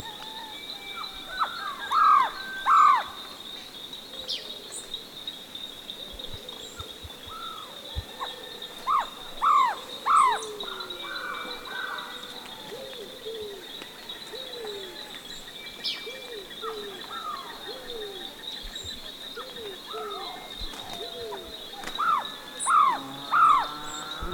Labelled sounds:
Hispaniolan Trogon (Priotelus roseigaster)
- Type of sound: Song
- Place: Zapotén, Independencia, Dominican Republic
- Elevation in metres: 1400
- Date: 2012-03-19